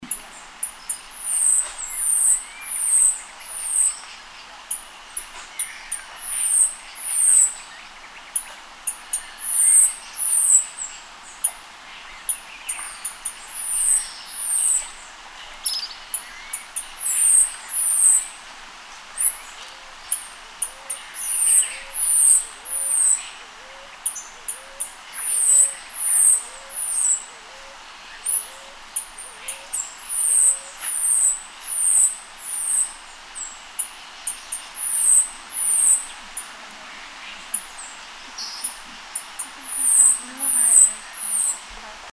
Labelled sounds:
Pectoral Sparrow (Arremon taciturnus)
- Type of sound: canto
- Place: Parque das Trilhas, Guaramiranga-CE, Ceará, Brazil
- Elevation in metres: 880
- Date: 2014-06-14 10:00
- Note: distance to observer:8m; habitat:Mata Úmida; recorder:Sony PCM-M10; microphone:Sennheiser ME-066; weather:Nublado